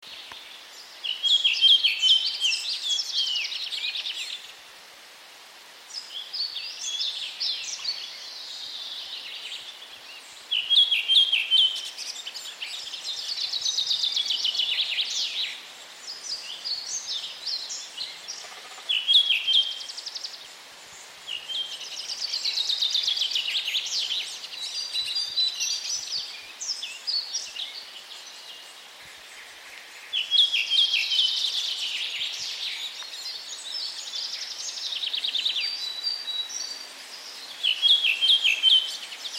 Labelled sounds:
Redwing (Turdus iliacus)
- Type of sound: song
- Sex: male
- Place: Siikalahti, Parikkala, South Karelia, Finland
- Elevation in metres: 70
- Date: 2015-06-05 07:50